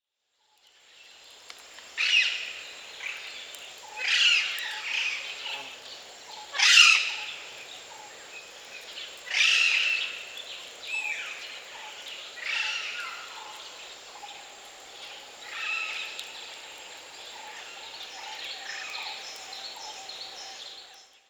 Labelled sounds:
Alexandrine Parakeet (Psittacula eupatria)
- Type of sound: flight call
- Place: Bardia National Park, Bheri, Mid-Western Region, Nepal
- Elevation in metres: 180
- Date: 2013-03-14 16:00